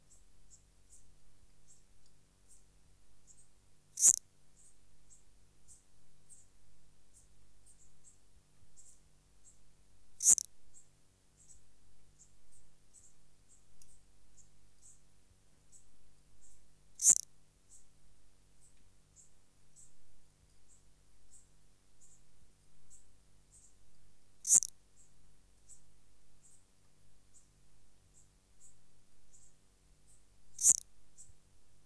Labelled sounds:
Illyrican Walking Bush-cricket (Psorodonotus illyricus)
- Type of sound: ? calling song
- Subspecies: macedonicus
- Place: Ioannina, lake near Metsovon (21° 8' E, 39° 49' N), coll. K.-G. & M. Heller, location:, Greece
- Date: 2004-08-03